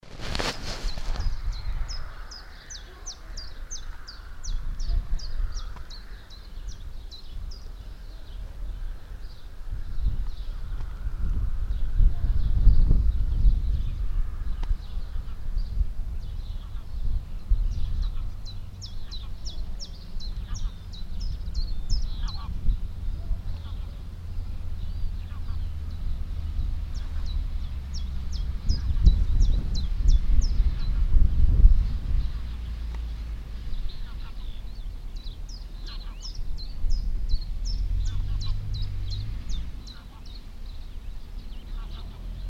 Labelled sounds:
Common Chiffchaff (Phylloscopus collybita)
- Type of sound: song
- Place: Gdańsk, Gdańsk, pomorskie, Poland
- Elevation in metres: 0
- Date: 2015-03-16 09:00